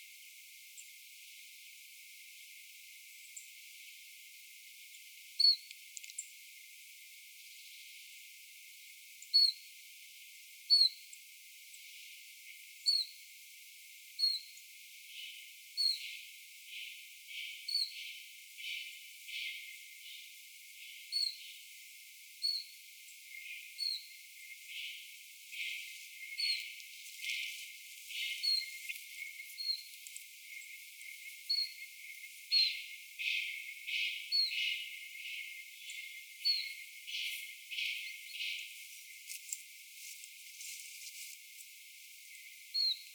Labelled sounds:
Common Chiffchaff (Phylloscopus collybita)
- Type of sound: call